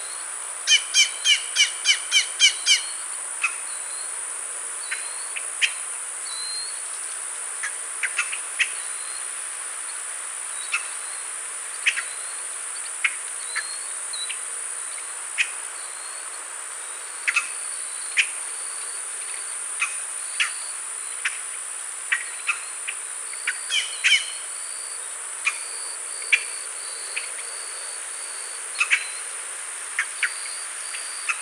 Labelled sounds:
Great-tailed Grackle (Quiscalus mexicanus)